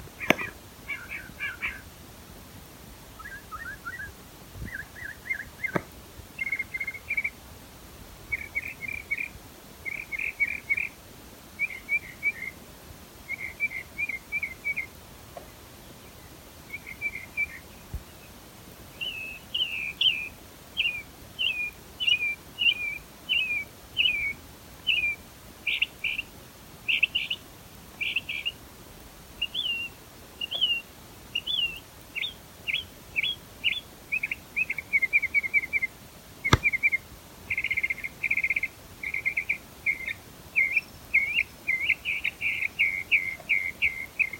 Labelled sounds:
Northern Mockingbird (Mimus polyglottos)
- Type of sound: song
- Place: Owyhee County, Idaho, United States
- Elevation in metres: 1600
- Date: 2021-05-27 06:00